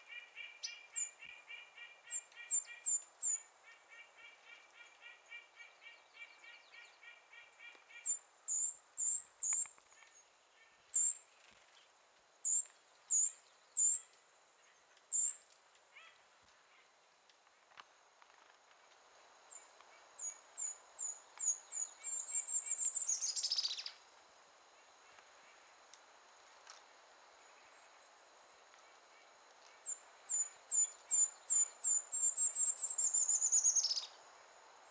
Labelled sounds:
Golden-crowned Kinglet (Regulus satrapa)